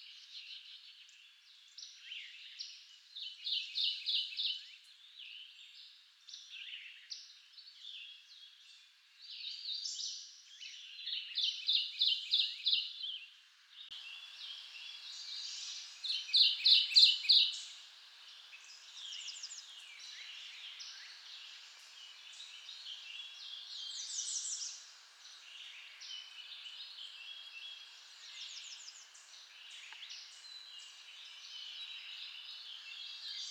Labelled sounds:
Kentucky Warbler (Geothlypis formosa)
- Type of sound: song